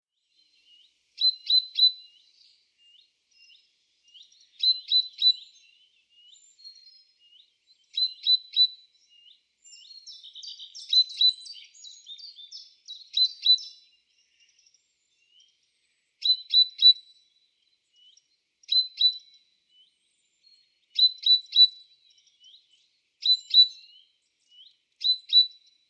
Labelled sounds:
Great Tit (Parus major)